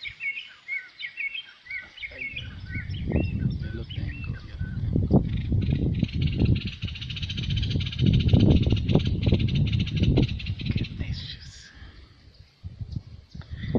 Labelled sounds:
Yellow-tailed Oriole (Icterus mesomelas)
- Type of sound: song